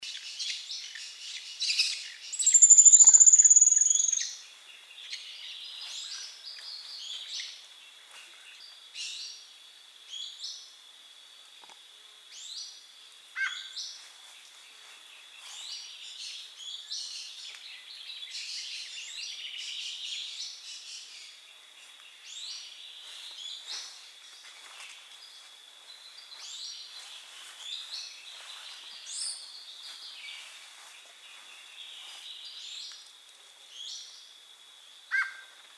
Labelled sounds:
Ocellated Piculet (Picumnus dorbignyanus)
- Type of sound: song
- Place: Laguna Volcanes, Santa Cruz, Bolivia
- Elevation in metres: 1100
- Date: 2013-09-10 07:30
- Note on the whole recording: Response to playback from a bird with 'albosquamatus'-like plumage, perched about 7m up in semi-deciduous forest in foothills